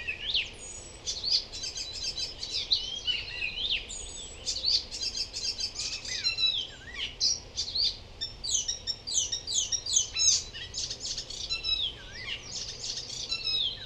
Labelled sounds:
Icterine Warbler (Hippolais icterina)
- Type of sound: song